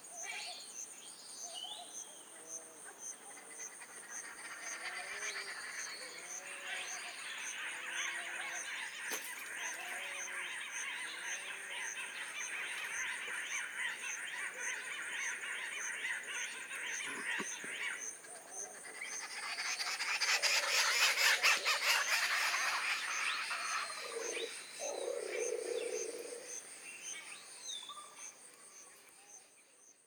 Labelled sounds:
Blackcap Babbler (Turdoides reinwardtii)
- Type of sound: call